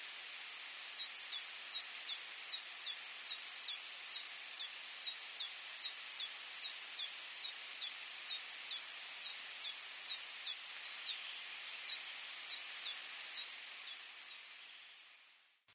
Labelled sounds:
White-eared Hummingbird (Basilinna leucotis)
- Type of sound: call